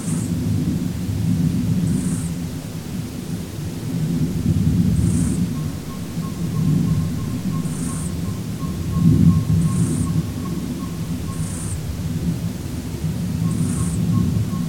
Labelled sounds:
Northern Saw-whet Owl (Aegolius acadicus)